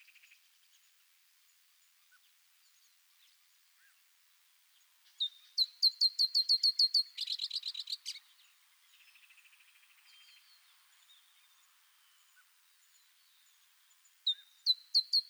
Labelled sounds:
Abert's Towhee (Melozone aberti)
- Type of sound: song